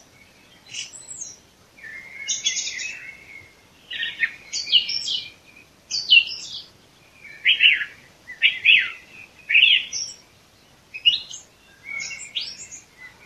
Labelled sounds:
Song Thrush (Turdus philomelos)